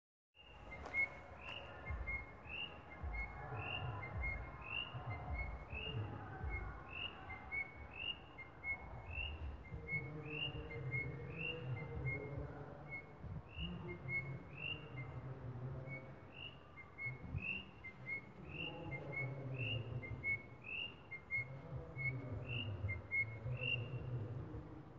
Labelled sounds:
Rüppell's Robin-Chat (Cossypha semirufa)
- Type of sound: song
- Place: Nairobi, Nairobi County, Kenya
- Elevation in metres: 1700
- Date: 2017-06-07 13:35
- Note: There were just so many of them in the undergrowth